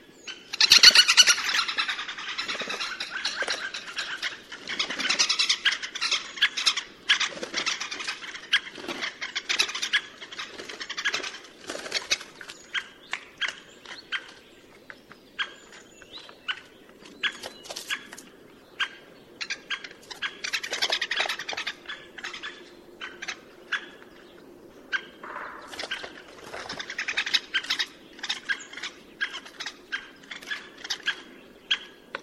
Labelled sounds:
White-backed Woodpecker (Dendrocopos leucotos)
- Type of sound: Call